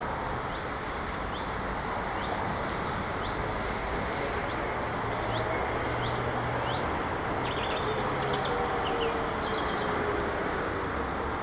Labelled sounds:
Common Redstart (Phoenicurus phoenicurus)
- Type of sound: call, song
- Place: Cheboksary, gorod Cheboksary, Chuvashia, Russian Federation
- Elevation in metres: 90
- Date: 2013-06-13 12:00